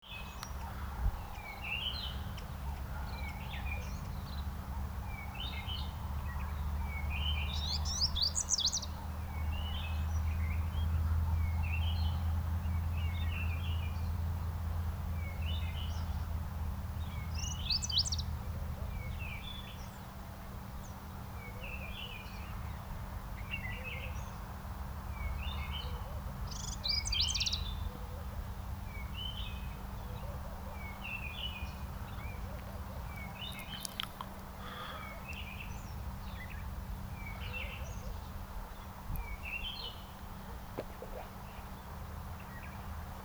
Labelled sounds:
White-bellied Sunbird (Cinnyris talatala)
- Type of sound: song
- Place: Oliewenhuis, Bloemfontein, Free State, South Africa
- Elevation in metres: 1500
- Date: 2019-10-18 07:00